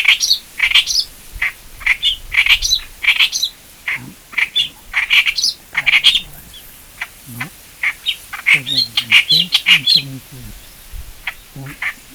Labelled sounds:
Clamorous Reed Warbler (Acrocephalus stentoreus)
- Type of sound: song